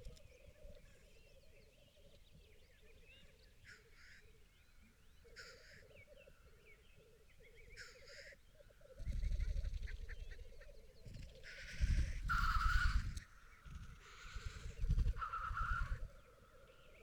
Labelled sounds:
Black Grouse (Lyrurus tetrix)